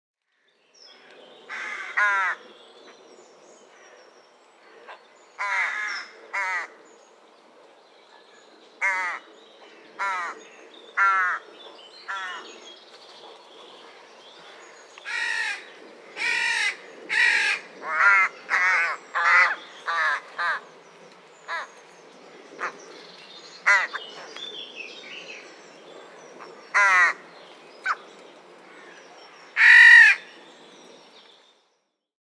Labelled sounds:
Rook (Corvus frugilegus)
- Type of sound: call
- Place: Maldon District (near Tiptree), Essex, England, United Kingdom
- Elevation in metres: 30
- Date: 2022-05-02 10:00